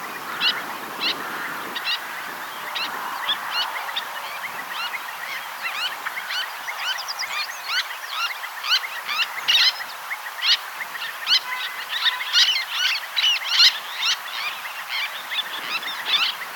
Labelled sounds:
Least Tern (Sternula antillarum)
- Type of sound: flight call
- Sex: male
- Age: adult
- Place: Portrane, County Dublin, Ireland
- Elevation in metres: 0
- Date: 2022-05-28 07:32